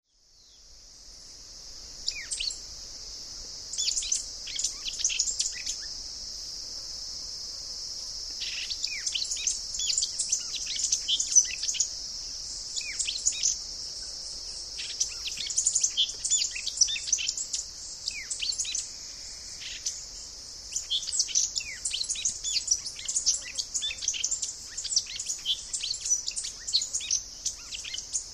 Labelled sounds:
Green-chinned Euphonia (Euphonia chalybea)
- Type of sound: song
- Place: Pinhão - PR, Brazil
- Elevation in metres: 800
- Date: 2011-04-06 16:00